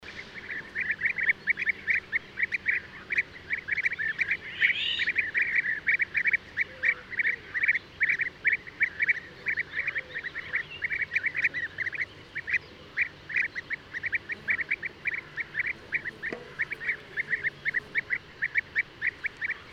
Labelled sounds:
European Bee-eater (Merops apiaster)
- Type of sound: song
- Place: Petit-Noir, Jura, Bourgogne-Franche-Comté, France
- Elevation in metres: 190
- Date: 2006-06-11 07:00